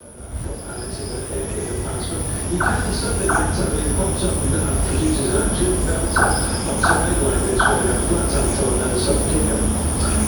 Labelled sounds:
Large-tailed Nightjar (Caprimulgus macrurus)
- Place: Mount Faber Park, Singapore
- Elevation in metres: 100
- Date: 2020-11-03 21:00
- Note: Bird calling from a thicket close to the road